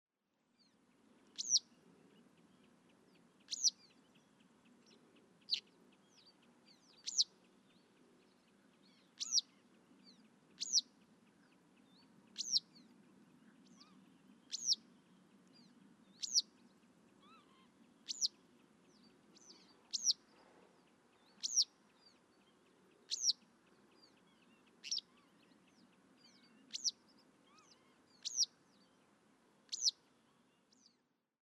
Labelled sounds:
Citrine Wagtail (Motacilla citreola)
- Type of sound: call
- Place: Podlaskie Voivodeship, Poland
- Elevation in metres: 140
- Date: 2017-07-08 15:30